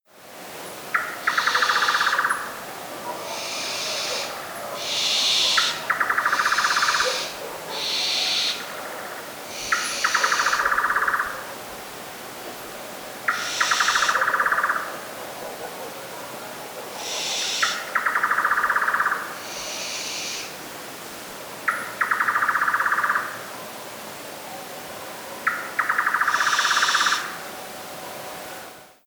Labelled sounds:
Madagascar Nightjar (Caprimulgus madagascariensis)
- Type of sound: call
- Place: Antananarivo, Antananarivo Atsimondrano, Antananarivo Province, Madagascar
- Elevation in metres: 1300
- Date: 2018-08-18 22:21
- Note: Bird calling at Hotel Au Bois Vert in Antananarivo. Background call of Western Barn Owl, Microchiroptera Bats and Dogs barking. Amplification Peak -3.0dB, Noise Reduction 12dB, High Pass Filter 300hz 12dB